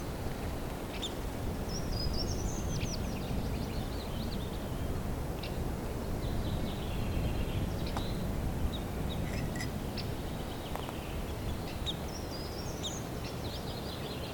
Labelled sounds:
Parrot Crossbill (Loxia pytyopsittacus)
- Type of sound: call, flight call
- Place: Kalmthout, Antwerpen, Vlaanderen, Belgium
- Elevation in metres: 20
- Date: 2018-05-10 00:00